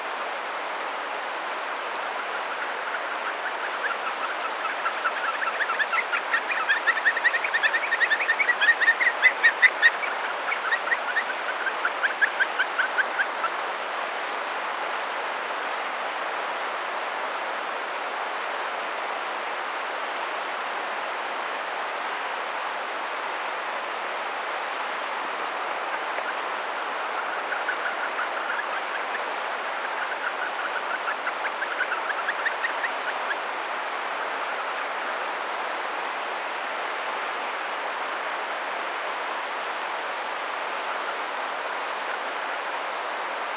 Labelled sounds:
Harlequin Duck (Histrionicus histrionicus)
- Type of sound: call, song
- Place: Northeastern Region, Iceland
- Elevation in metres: 260
- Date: 2018-07-28 18:00